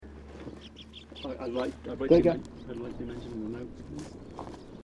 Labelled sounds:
Yemen Serin (Crithagra menachensis)
- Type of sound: flight call
- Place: Tanomah Tourist Park, Aseer Province, Saudi Arabia
- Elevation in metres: 2300
- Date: 2022-08-18 12:00